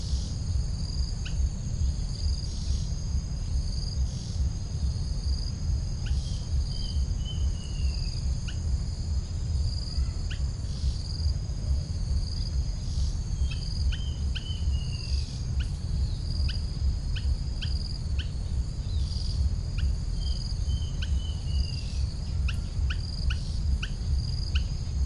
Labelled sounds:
Radde's Warbler (Phylloscopus schwarzi)
- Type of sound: call
- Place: Hanoi, Vietnam
- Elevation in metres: 20
- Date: 2015-04-15 10:00
- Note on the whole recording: Passage migrant bird